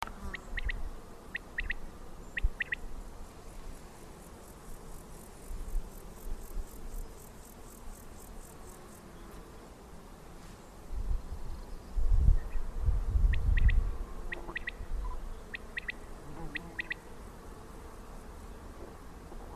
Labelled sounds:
Common Quail (Coturnix coturnix)
- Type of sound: call
- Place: Sendim, Montalegre, Vila Real, Portugal
- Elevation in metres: 1100
- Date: 2018-07-08 14:08